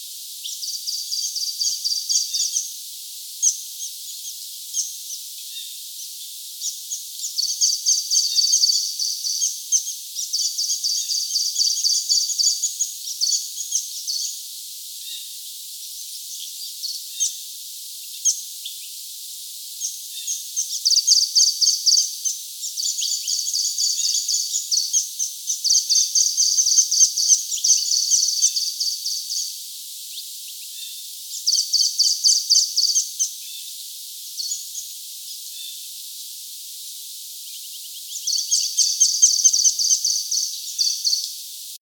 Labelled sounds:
Chapin's Apalis (Apalis chapini)
- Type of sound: call
- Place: Suni camp, Chita Forest, southern Udzungwa Scarp, Tanzania
- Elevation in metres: 1502
- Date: 2019-07-15 15:07
- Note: Volume increase and an aggressive high pass applied using Audacity